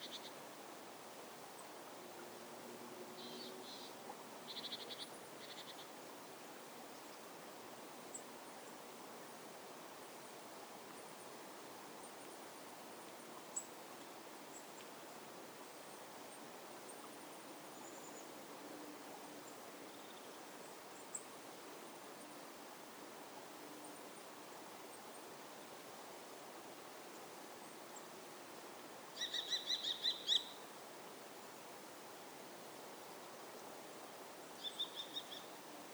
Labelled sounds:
Common Kestrel (Falco tinnunculus)
- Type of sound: call